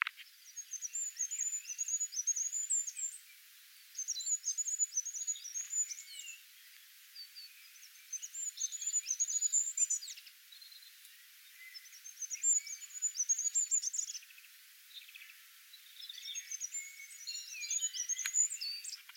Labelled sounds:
Goldcrest (Regulus regulus)
- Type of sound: song
- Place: Thorncombe Street, Surrey, England, United Kingdom
- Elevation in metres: 110
- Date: 2020-04-11 14:30